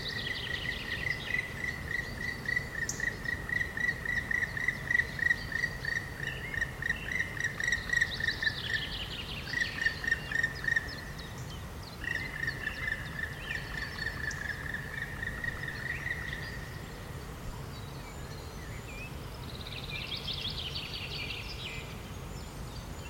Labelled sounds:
Black Woodpecker (Dryocopus martius)
- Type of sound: flight call
- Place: Ruotila, Kouvola, Kymenlaakso, Finland
- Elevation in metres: 40
- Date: 2016-05-01 07:15